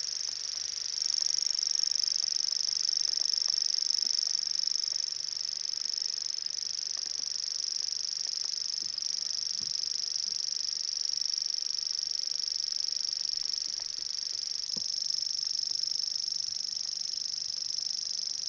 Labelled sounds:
Common Grasshopper Warbler (Locustella naevia)
- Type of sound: song